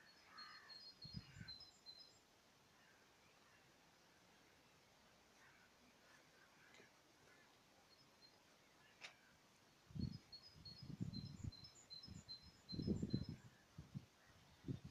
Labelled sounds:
Great Tit (Parus major)
- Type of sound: song